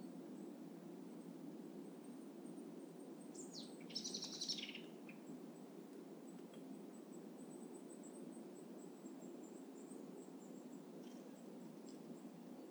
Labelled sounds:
Marsh Tit (Poecile palustris)
- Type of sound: call